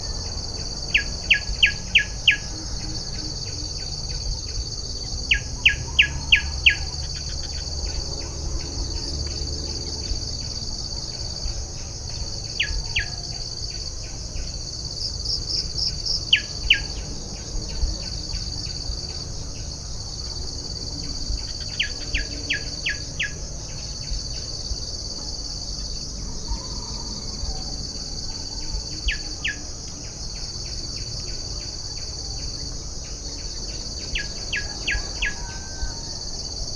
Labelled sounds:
Pin-striped Tit-Babbler (Mixornis gularis)
- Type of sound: song
- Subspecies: gularis
- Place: Darul Makmur, Nagan Raya, Aceh, Indonesia
- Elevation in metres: 40
- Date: 2013-11-28 06:30